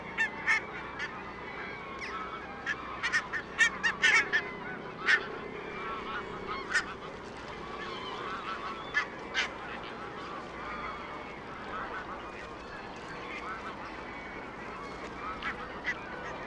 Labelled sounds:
Barnacle Goose (Branta leucopsis)
- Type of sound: flight call
- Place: Getteröns Naturcenter, Varberg Halland, Sweden
- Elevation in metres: 0
- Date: 2023-09-05 07:00